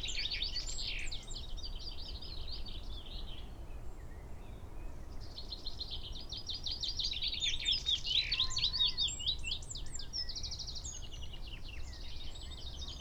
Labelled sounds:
Willow Warbler (Phylloscopus trochilus)
- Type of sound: song